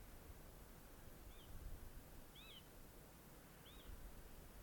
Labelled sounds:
Northern Lapwing (Vanellus vanellus)
- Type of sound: nocturnal flight call
- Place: Rùm, Highland Council, Scotland, United Kingdom
- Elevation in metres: 10
- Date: 2021-04-19 03:18